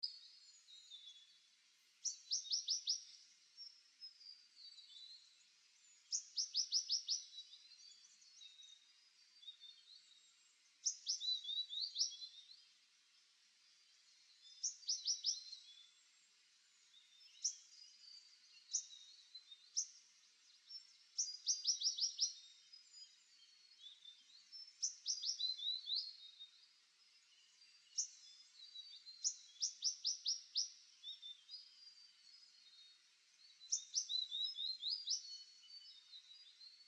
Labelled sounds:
Chinese Leaf Warbler (Phylloscopus yunnanensis)
- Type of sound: call
- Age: adult
- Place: Hubei Province Shen Nongjia NR, China
- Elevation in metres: 2000
- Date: 2021-05-17 05:33